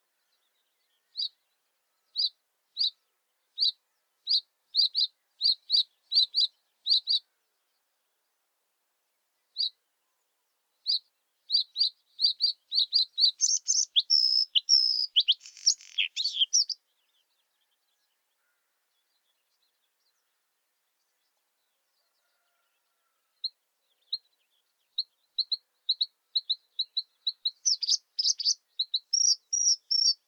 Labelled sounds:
Bluethroat (Luscinia svecica)
- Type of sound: song